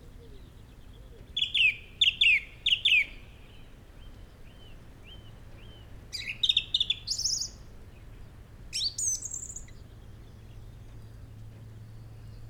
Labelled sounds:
Song Thrush (Turdus philomelos)
- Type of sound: song